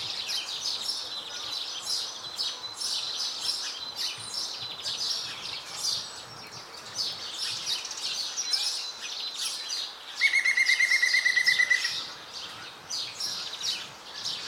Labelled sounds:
Iberian Green Woodpecker (Picus sharpei)
- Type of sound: song